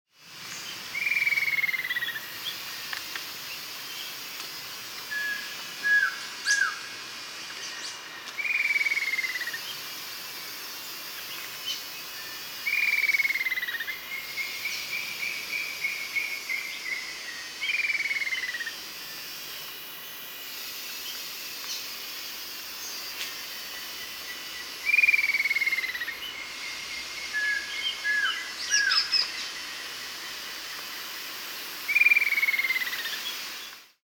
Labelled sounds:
Spot-crowned Antvireo (Dysithamnus puncticeps)